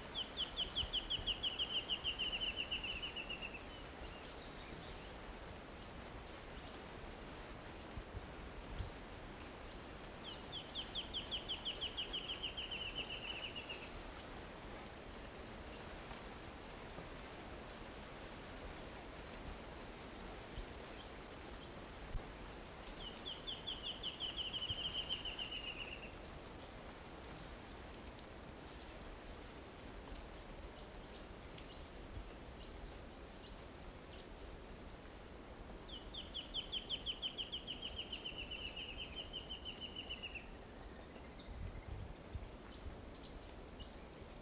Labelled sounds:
Moustached Antwren (Myrmotherula ignota)